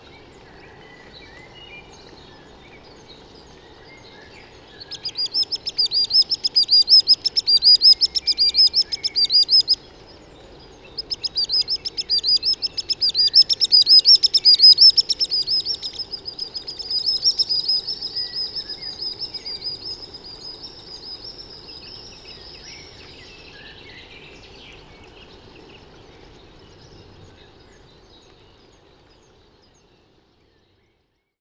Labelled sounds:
Common Sandpiper (Actitis hypoleucos)
- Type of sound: song